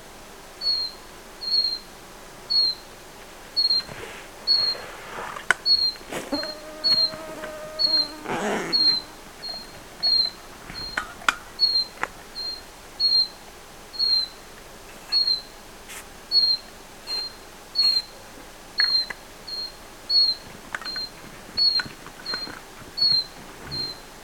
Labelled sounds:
Common Chiffchaff (Phylloscopus collybita)
- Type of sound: alarm call